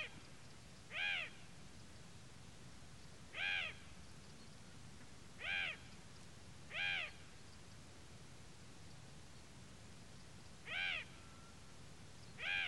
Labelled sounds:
Northern Raven (Corvus corax)
- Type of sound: call